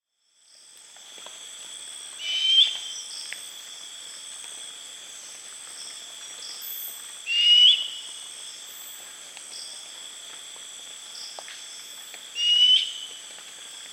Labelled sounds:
Brown Fish Owl (Ketupa zeylonensis)
- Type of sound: call
- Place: Huai Kha Khaeng Wildlife Sanctuary, Mae Poen District, Nakhon Sawan, Thailand
- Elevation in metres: 220
- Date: 2014-07-23 20:00
- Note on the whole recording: After some duetting with deep hooting-type calls, one of the pair flew off while the other stayed perched high in a tall tree giving these calls repeatedly for several minutes